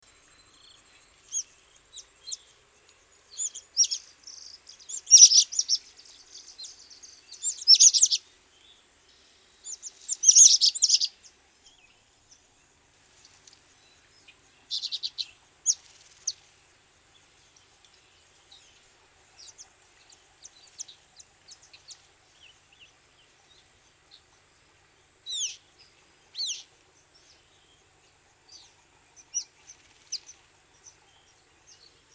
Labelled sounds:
Speckled Mousebird (Colius striatus)
- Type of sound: call
- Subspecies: leucotis
- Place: Baro River, 3 km east of Gambela, Ethiopia
- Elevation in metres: 440
- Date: 2014-12-16 15:30
- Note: calls from a small flock moving hidden in a large bush in tall grassy growth along the river